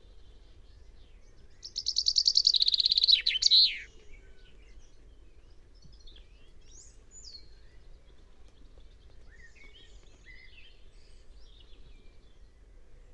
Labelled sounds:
Common Chaffinch (Fringilla coelebs)
- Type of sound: song